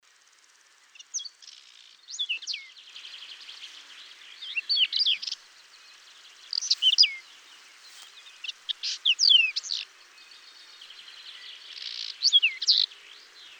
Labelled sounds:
Whinchat (Saxicola rubetra)
- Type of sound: song
- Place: Elsenborn, Bütgenbach, Liège, Belgium
- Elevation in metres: 600
- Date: 2021-06-26